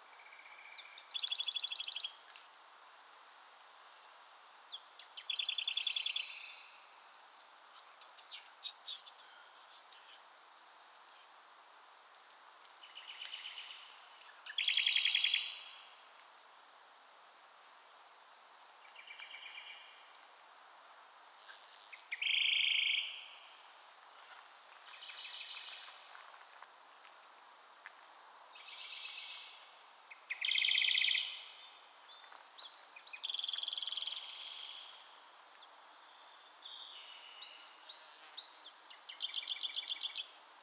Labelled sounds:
Radde's Warbler (Phylloscopus schwarzi)
- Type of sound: song